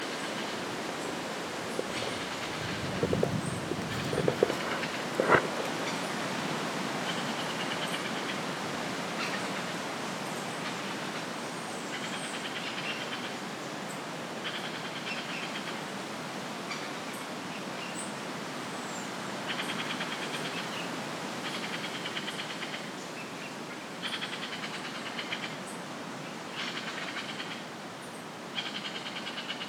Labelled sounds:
Red-necked Amazon (Amazona arausiaca)
- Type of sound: begging call
- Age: juvenile
- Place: Saint Joseph Parish, Dominica
- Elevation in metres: 750
- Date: 2015-01-07 17:18
- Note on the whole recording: This recording documents the incessant begging of a full-grown Red-necked Parrot. Two Red-necked Parrots were perched less than 50 cm apart. Parrot A was silent and the recipient of the attentions of Parrot B. Parrot B was making the vocalizations while holding its body horizontal and its neck was arched back and head was held vertical and was bobbed as if it were drinking. In the field, I suspected that it was a begging behavior and my suspicions were corroborated by Stephen Durand a parrot researcher for the federal government of Dominica. Recording made in windy conditions with roaring wind in the trees. There were several lulls during which the begging can be heard clearly